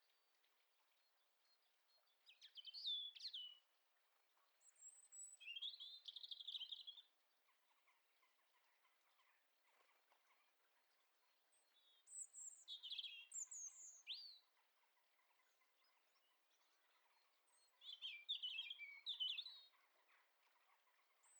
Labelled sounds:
European Robin (Erithacus rubecula)
- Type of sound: song